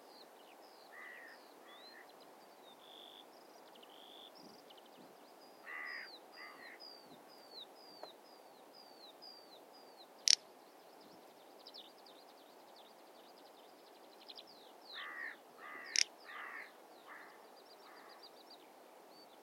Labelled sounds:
Little Bustard (Tetrax tetrax)
- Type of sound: song